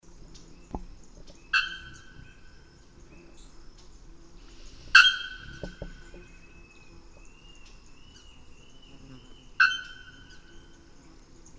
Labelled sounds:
Bare-throated Bellbird (Procnias nudicollis)
- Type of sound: song
- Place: Serra do Mar State Park. Santa Virgínia, Brazil
- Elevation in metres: 900
- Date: 2001-08-28 11:23